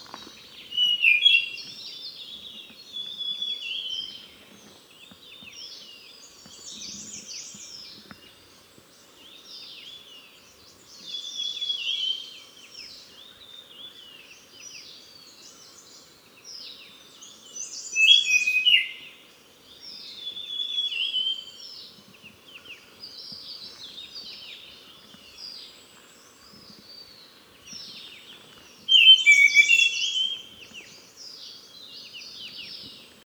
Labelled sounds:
Blue-fronted Robin (Cinclidium frontale)
- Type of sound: song